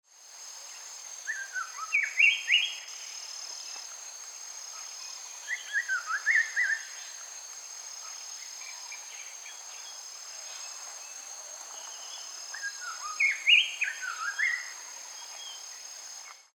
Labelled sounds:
Rwenzori Hill Babbler (Sylvia atriceps)
- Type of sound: song
- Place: Ruhija, Bwindi Impenetrable Forest, Kisoro, Western Region, Uganda
- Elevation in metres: 2400
- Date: 2015-02-25 15:25